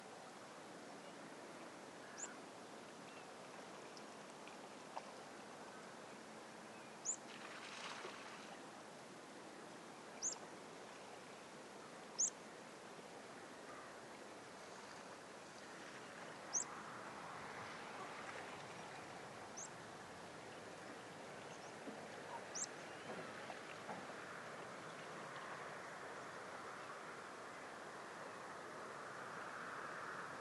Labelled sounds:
European Rock Pipit (Anthus petrosus)
- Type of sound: flight call
- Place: Barleycove, County Cork, Ireland
- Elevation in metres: 0
- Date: 2022-11-28 08:00